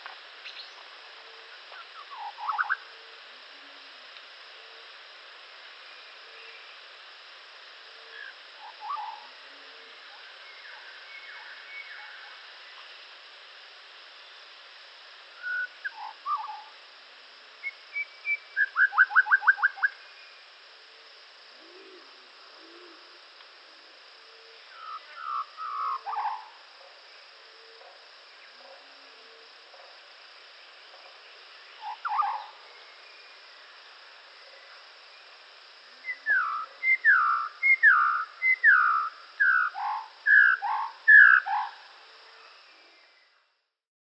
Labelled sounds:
Andaman Shama (Copsychus albiventris)
- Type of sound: song